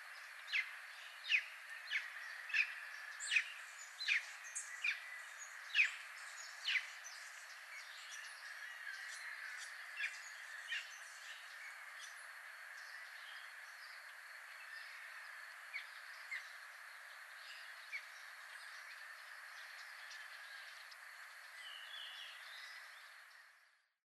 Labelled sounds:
Black-throated Magpie-Jay (Calocitta colliei)
- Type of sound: call
- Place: Bird and Butterfly Garden, Tijuana River Valley Regional Park, San Diego Co, California, United States
- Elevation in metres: 10
- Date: 2012-12-09 06:47
- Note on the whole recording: A feral population have bred in the area for a number of years. They're likely from escaped pets from just across the boarder in Tijuana, Mexico